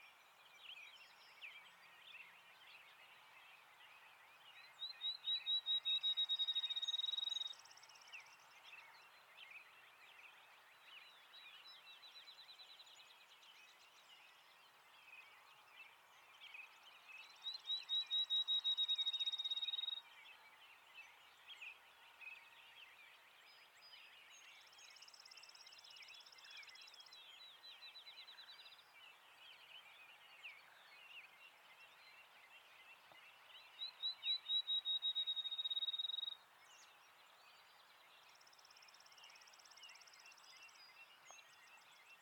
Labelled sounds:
Field Sparrow (Spizella pusilla)
- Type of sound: song